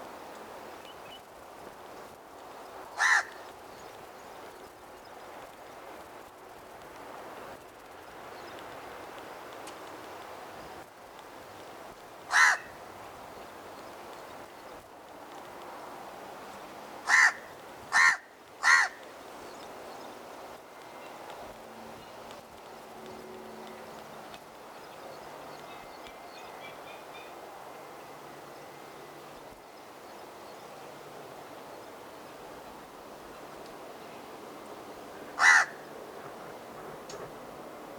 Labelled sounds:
House Crow (Corvus splendens)
- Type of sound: call